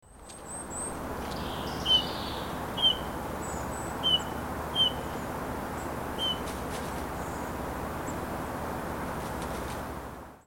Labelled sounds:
Eurasian Bullfinch (Pyrrhula pyrrhula)
- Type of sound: call
- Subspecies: pileata
- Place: Send, Surrey, England, United Kingdom
- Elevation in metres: 25